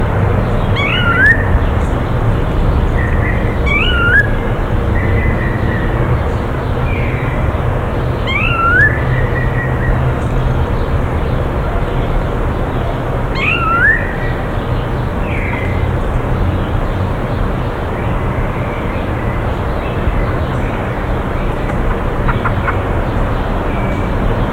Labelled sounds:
Clay-colored Thrush (Turdus grayi)
- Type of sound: call
- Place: Oaxaca, Oaxaca City, Mexico
- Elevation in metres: 1570
- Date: 1995-02-28